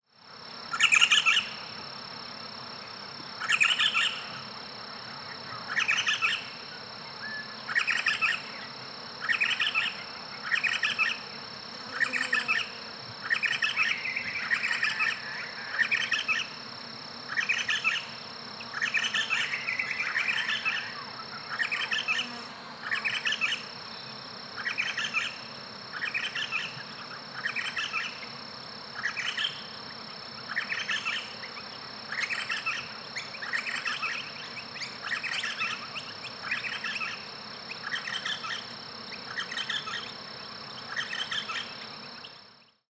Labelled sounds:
Eastern Rosella (Platycercus eximius)
- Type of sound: call
- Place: Bimbi, New South Wales, Australia
- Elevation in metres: 480
- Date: 2021-10-08 17:00